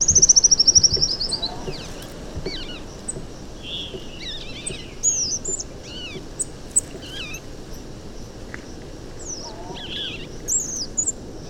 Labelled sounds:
White-browed Gnatcatcher (Polioptila bilineata)
- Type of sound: call, song
- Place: Chemuyil predio el venado Tulum, Quintana Roo, Mexico
- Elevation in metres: 10
- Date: 2019-05-02 08:30